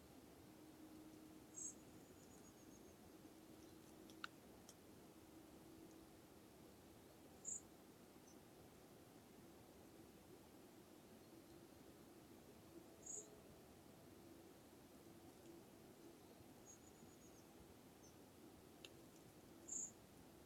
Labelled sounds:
Common Blackbird (Turdus merula)
- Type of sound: call